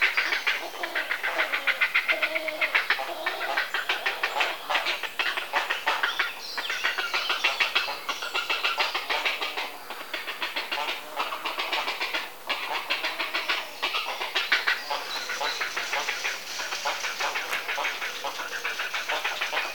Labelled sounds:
Grey Heron (Ardea cinerea)